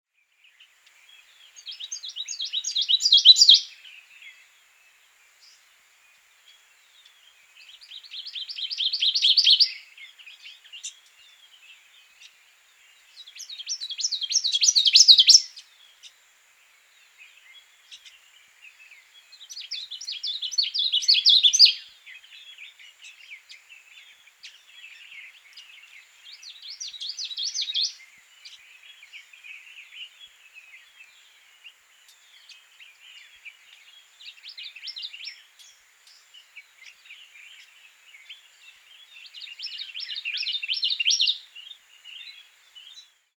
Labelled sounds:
Laura's Woodland Warbler (Phylloscopus laurae)
- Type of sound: song
- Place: kapishya Hot Springs, Chinsali, Northern Province, Zambia
- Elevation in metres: 1400
- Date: 2021-02-28 00:00